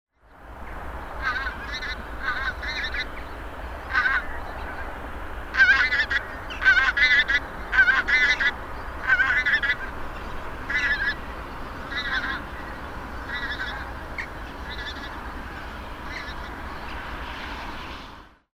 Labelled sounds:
Pink-footed Goose (Anser brachyrhynchus)
- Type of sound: call
- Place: De Haan, West-Vlaanderen, Vlaanderen, Belgium
- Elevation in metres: 0
- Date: 2021-01-09 10:00
- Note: Calls of a group with birds landing and joining the group